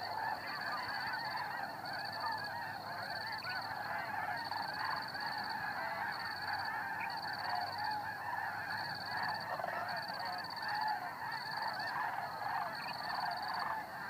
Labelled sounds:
Snow Goose (Anser caerulescens)
- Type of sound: flight call